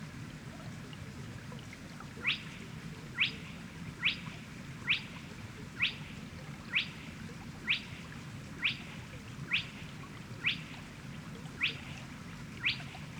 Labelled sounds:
Spotted Crake (Porzana porzana)
- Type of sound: song
- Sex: male
- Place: Valensole, Alpes-de-Haute-Provence, Provence-Alpes-Côte d'Azur, France
- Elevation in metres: 550
- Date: 2020-04-06 05:28
- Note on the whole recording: Enregistré avec 2 capsules primos em172. sans traitement Chanteur dans un prés inondé